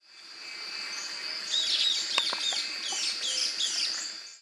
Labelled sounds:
Sultan Tit (Melanochlora sultanea)
- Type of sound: call
- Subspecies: gayeti
- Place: Bach Ma National Park, Vietnam
- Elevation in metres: 1000
- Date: 2013-09-12 16:00